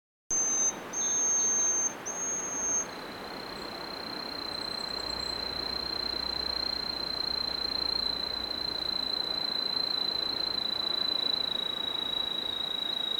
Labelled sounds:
Yellow-bellied Bush Warbler (Horornis acanthizoides)
- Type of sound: song
- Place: Wufeng Township, Hsinchu County, Taiwan
- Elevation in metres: 2400
- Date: 2022-06-15 08:00